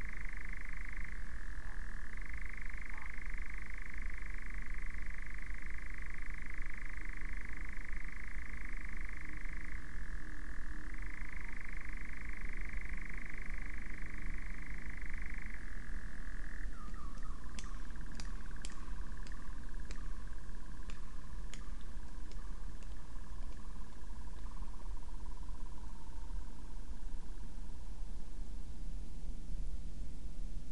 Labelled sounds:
European Nightjar (Caprimulgus europaeus)